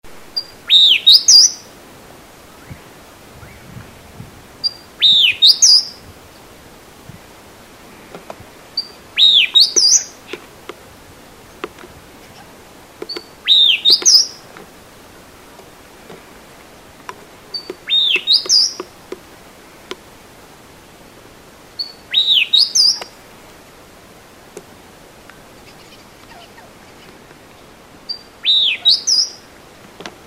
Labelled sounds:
Eastern Bristlebird (Dasyornis brachypterus)
- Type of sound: song
- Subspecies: monoides
- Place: Barren Grounds, The Council of the Municipality of Kiama, New South Wales, Australia
- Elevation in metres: 650
- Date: 2015-01-31 07:30
- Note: A bird singing very close next to a track in the heath